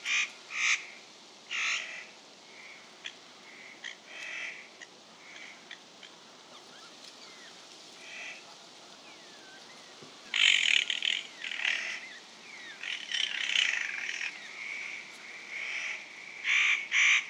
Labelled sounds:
Spotted Nutcracker (Nucifraga caryocatactes)
- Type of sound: call